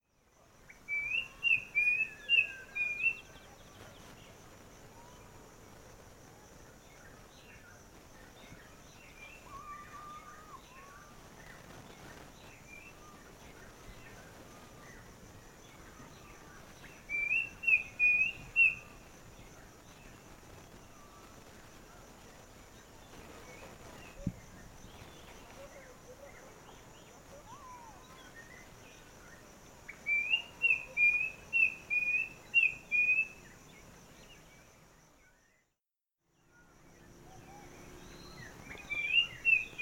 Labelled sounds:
Klaas's Cuckoo (Chrysococcyx klaas)
- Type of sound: song
- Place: Karatu, Arusha Region, Tanzania
- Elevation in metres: 1300
- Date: 2019-02-12 18:30
- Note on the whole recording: Not seen; calling at dusk from dense bush edge